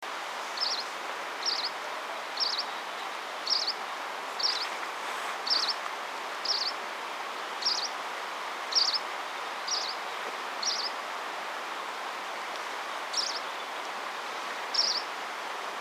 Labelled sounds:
Two-barred Warbler (Phylloscopus plumbeitarsus)
- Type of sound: call
- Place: Solnechnyy rayon, Khabarovsk Krai, Russian Federation
- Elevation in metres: 380
- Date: 2013-06-11 14:00